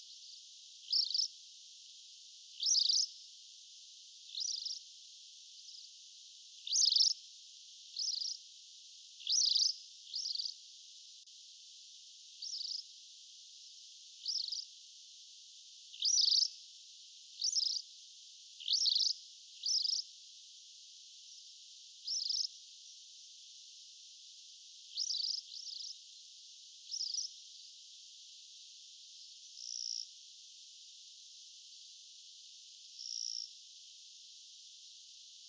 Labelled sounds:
Madagascar Lark (Eremopterix hova)